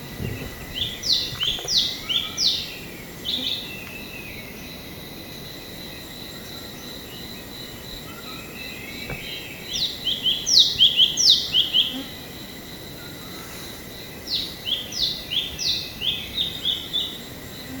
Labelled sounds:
Yellow-cheeked Tit (Machlolophus spilonotus)
- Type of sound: song
- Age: adult
- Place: 德孚自然保护区(DoFu Natural Reserve), Baise, Guangxi, China
- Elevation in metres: 1200
- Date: 2022-08-04 06:45
- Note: zoom F1+sgh6 recorded